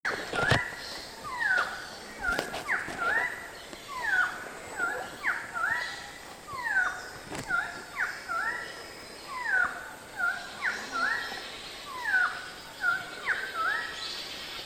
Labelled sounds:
New Guinea Friarbird (Philemon novaeguineae)
- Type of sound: call
- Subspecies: jobiensis
- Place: Karawari Lodge, Wosera-Gawi, East Sepik Province, Papua New Guinea
- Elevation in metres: 20
- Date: 2010-07-20 07:00